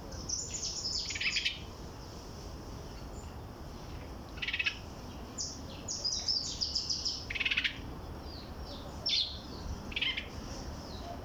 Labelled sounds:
Northern Grey-headed Sparrow (Passer griseus)